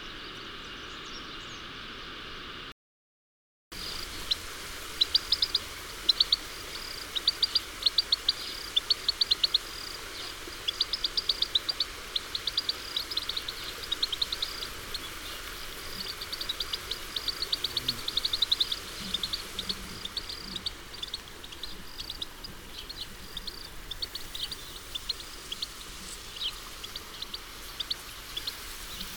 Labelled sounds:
European Goldfinch (Carduelis carduelis)